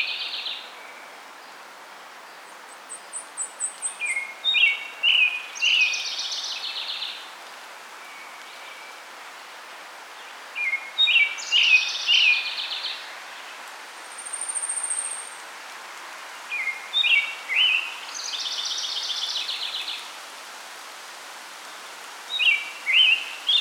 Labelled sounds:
Blackpoll Warbler (Setophaga striata)
- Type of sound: song